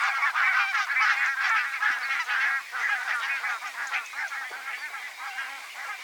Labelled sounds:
Barnacle Goose (Branta leucopsis)
- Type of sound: flight call
- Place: Arrondissement de Cherbourg (near Sainte-Marie-du-Mont), Manche, Normandy, France
- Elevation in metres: 0
- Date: 2021-12-12 11:30